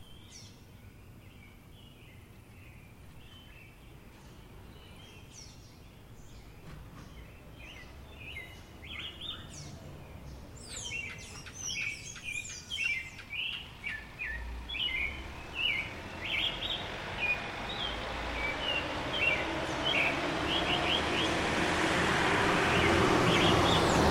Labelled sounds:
Black-billed Thrush (Turdus ignobilis)
- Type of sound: dawn song